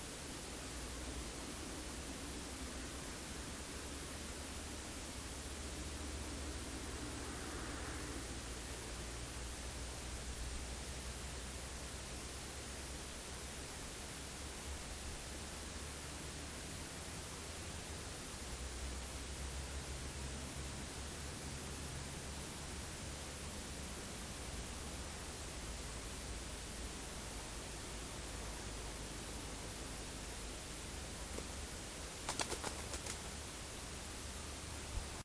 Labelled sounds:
Tawny Owl (Strix aluco)